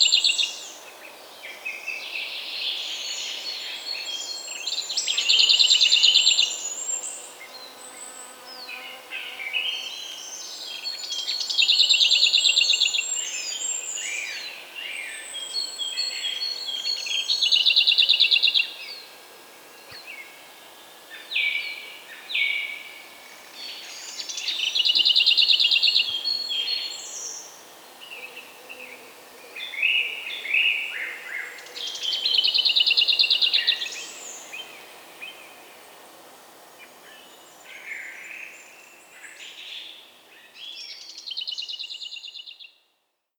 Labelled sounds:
Lesser Whitethroat (Curruca curruca)
- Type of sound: song